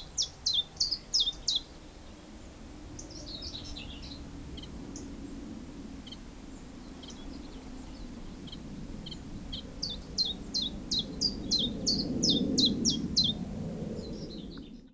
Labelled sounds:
Common Chiffchaff (Phylloscopus collybita)
- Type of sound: song